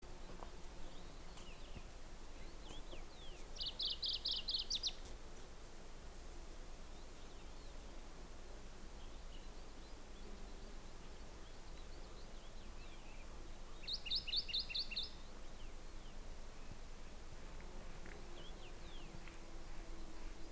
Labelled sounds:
Dusky Warbler (Phylloscopus fuscatus)
- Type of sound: song
- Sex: male
- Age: adult
- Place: Khonuu, Momskiy Natsional'nyy Ulus, Sakha Republic, Russian Federation
- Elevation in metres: 200
- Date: 2021-06-05 09:30